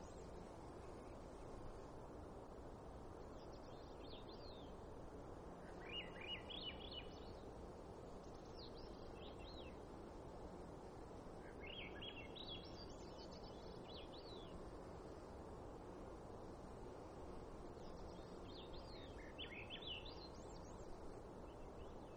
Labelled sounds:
Swainson's Thrush (Catharus ustulatus)
- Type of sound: song